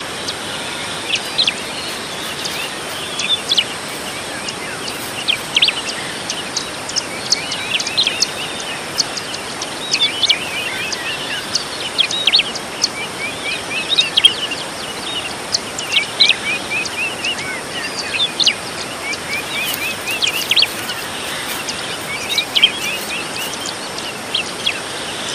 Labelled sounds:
Bristled Grassbird (Schoenicola striatus)
- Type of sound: song
- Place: Bardia NP, Hatisar protected area., Nepal
- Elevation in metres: 150
- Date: 2015-06-14 07:30